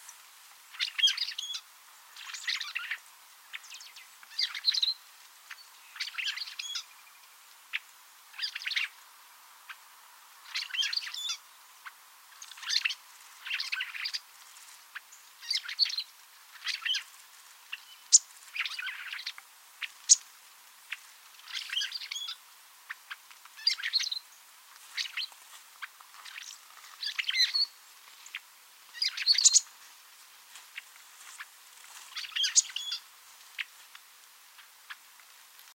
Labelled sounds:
Rusty Blackbird (Euphagus carolinus)
- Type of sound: call